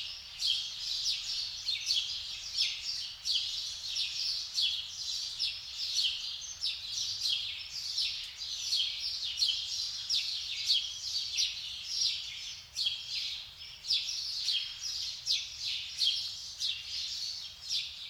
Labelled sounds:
House Sparrow (Passer domesticus)
- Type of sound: call